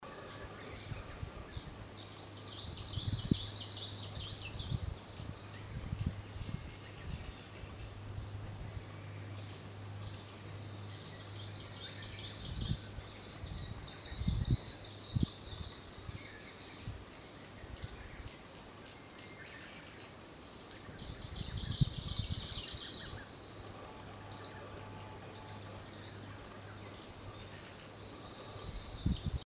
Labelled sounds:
Kamchatka Leaf Warbler (Phylloscopus examinandus)
- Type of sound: call, song
- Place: Nagasaki, Nagasaki Prefecture, Japan
- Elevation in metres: 90
- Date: 2013-05-20 09:25
- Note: A final mystery and again what previously would have been simply an Arctic Warbler, but now that they are split I am not sure which species this is and thought recording the song and call would help to confirm whether it is Arctic, Japanese Leaf or Kamchatka Leaf... This bird was photographed as well but again not well enough to positively identify it. This recording was taken in quite a different location than the previous one I uploaded so I am sure this is a different bird (actually I think there are two birds calling to each other in this recording) Update: Forum comments have indicated that this bird is a Kamchatka Leaf Warbler (Phylloscopus examinandus)